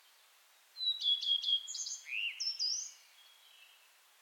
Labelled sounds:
Common Redstart (Phoenicurus phoenicurus)
- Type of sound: imitation, song
- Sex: male
- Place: Noteć Forest, Greater Poland Voivodeship, Poland
- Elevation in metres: 70
- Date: 2022-06-19 07:20
- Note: pine forest (Certhia imitation, such as XC744109)